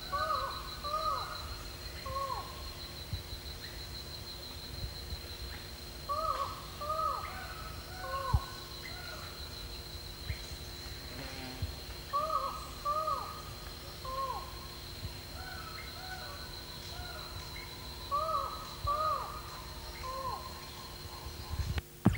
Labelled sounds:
Buckley's Forest Falcon (Micrastur buckleyi)
- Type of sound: song